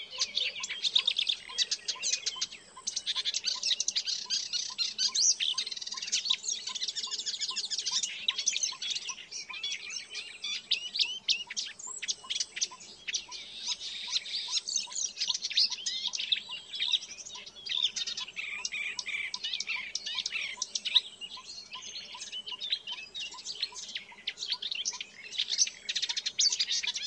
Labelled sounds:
Marsh Warbler (Acrocephalus palustris)